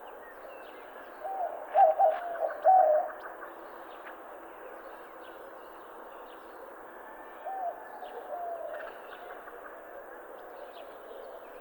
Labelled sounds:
White-winged Dove (Zenaida asiatica)
- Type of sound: song
- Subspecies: mearnsi
- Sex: male
- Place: San agustin Etla, Pequeña colina, Mexico
- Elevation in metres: 1700
- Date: 2020-04-05 08:00
- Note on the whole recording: wildtronics mono amplified TAscam Dr05 Aufilter and Normalized -10db meanwhile singing open the wings